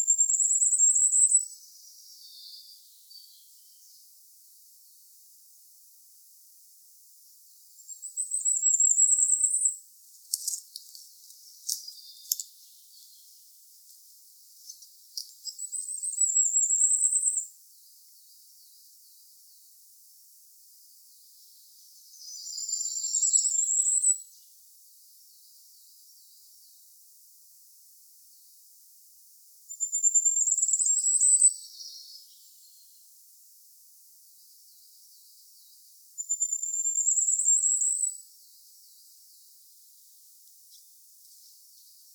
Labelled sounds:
Common Firecrest (Regulus ignicapilla)
- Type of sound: song